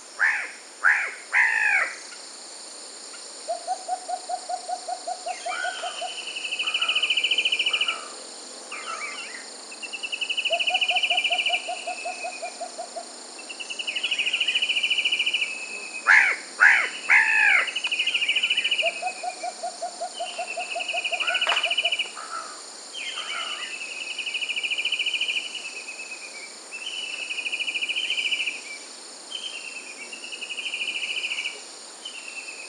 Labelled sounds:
Small Crow (Corvus samarensis)
- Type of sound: call